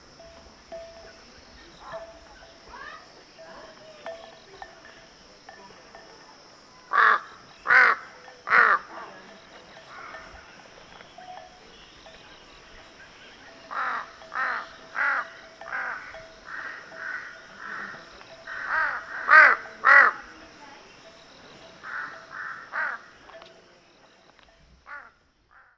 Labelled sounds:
Large-billed Crow (Corvus macrorhynchos)
- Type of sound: call